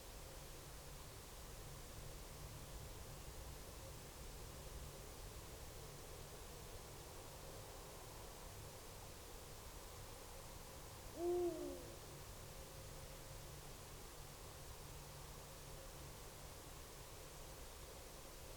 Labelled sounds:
Eurasian Eagle-Owl (Bubo bubo)
- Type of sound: song